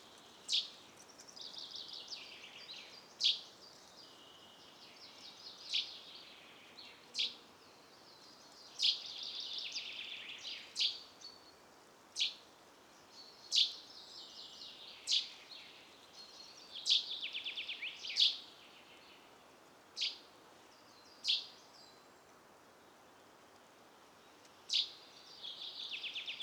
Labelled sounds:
Common Chaffinch (Fringilla coelebs)